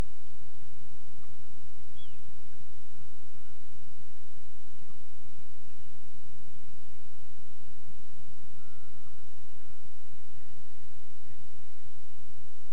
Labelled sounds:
Little Ringed Plover (Charadrius dubius)
- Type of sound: nocturnal flight call
- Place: Carne, Wexford, County Wexford, Ireland
- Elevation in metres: 0
- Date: 2022-07-26 05:00